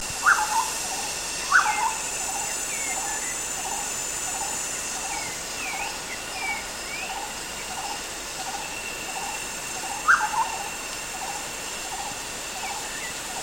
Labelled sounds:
Large Scimitar Babbler (Erythrogenys hypoleucos)
- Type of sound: song
- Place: Vu Qang, Ha Tinh Province, Vietnam